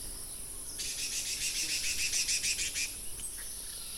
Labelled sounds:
Yellow-eyed Black Flycatcher (Melaenornis ardesiacus)
- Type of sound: call
- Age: adult
- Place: Kinkiizi (near Kitahulira), Wilaya ya Kanungu, Mkoa wa Magharibi, Uganda
- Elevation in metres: 1800
- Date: 2005-11-03 11:00
- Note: No modification. Inside montane primary forest along the Lale trail, but no exact coordinates